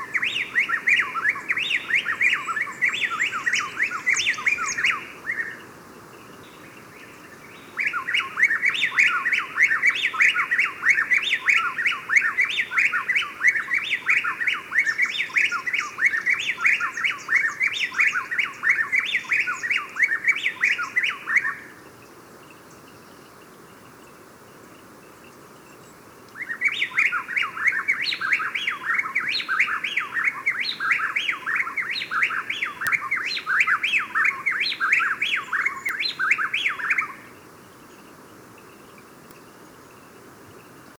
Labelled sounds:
Plain-tailed Wren (Pheugopedius euophrys)
- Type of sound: song